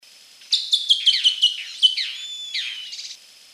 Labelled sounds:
Elegant Woodcreeper (Xiphorhynchus elegans)
- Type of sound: song
- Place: Igarapé São José, Parque Nacional da Amazônia, Itaituba, Pará, Brazil
- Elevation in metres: 45
- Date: 2012-08-03 7:51
- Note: DCB 659-17g